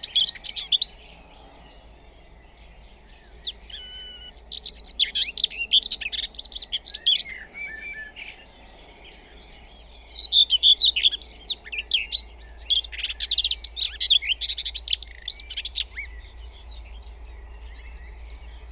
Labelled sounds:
Common Whitethroat (Curruca communis)